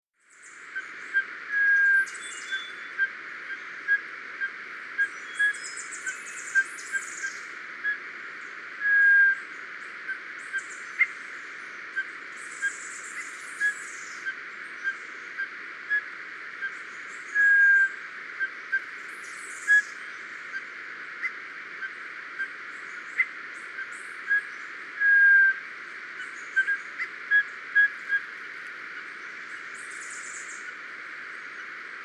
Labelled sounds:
Golden-browed Chlorophonia (Chlorophonia callophrys)
- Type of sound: song
- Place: Tapantí NP, Cartago, Costa Rica
- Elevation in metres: 1250
- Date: 2010-03-16 08:30
- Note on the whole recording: (Background: Common Bush Tanager)